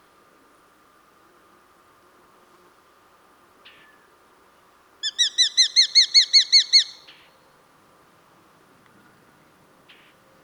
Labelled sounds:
Eurasian Hobby (Falco subbuteo)
- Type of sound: alarm call